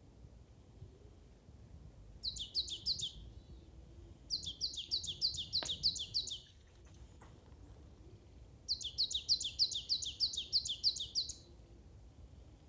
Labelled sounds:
Coal Tit (Periparus ater)
- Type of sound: song